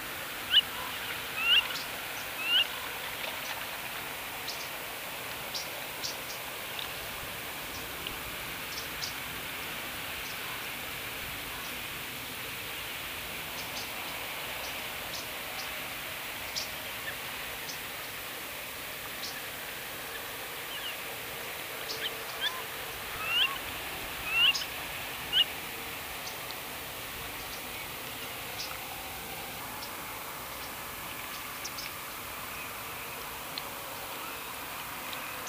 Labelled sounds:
Black-necked Grebe (Podiceps nigricollis)
- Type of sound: call